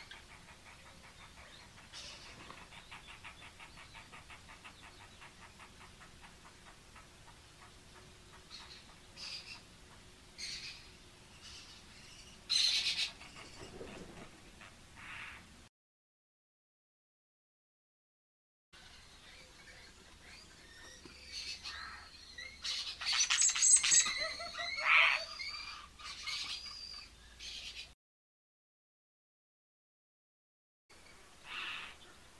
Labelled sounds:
Eurasian Hoopoe (Upupa epops)
- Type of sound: call